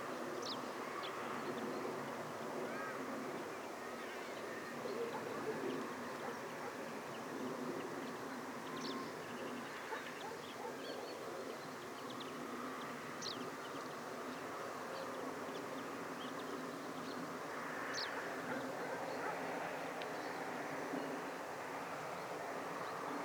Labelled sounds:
Tawny Pipit (Anthus campestris)
- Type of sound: flight call